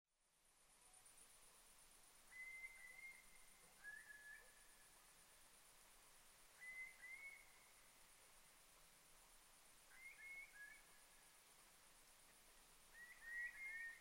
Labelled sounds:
Eurasian Curlew (Numenius arquata)
- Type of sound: call
- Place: Akcja Siemianowka Bird Ringing Station (near Siemianowka), Podlaskie Voivodeship, Poland
- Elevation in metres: 150
- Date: 2020-09-25 19:00